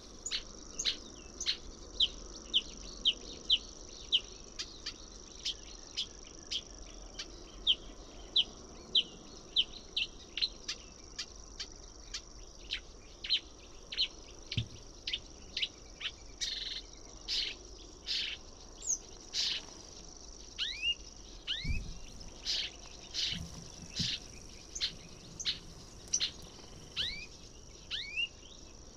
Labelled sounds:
Marsh Warbler (Acrocephalus palustris)